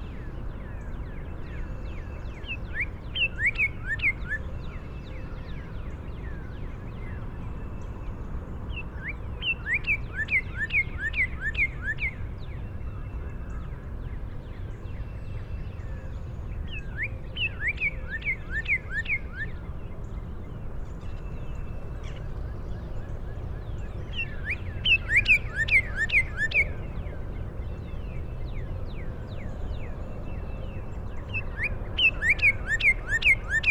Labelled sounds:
Northern Cardinal (Cardinalis cardinalis)
- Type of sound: song